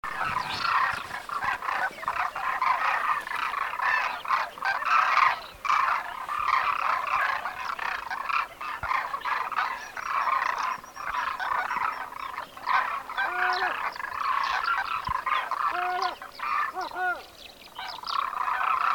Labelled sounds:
Demoiselle Crane (Grus virgo)
- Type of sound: call
- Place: Rann Riders, India
- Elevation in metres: 30
- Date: 2012-02-23 07:30